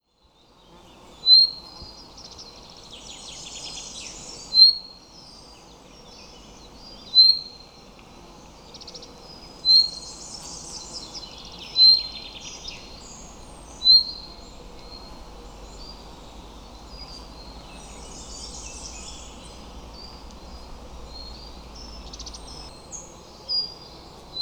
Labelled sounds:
Common Chaffinch (Fringilla coelebs)
- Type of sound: call
- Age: adult
- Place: San Giovanni in Fiore, Province of Cosenza, Calabria, Italy
- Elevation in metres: 1300
- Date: 2023-07-05 17:38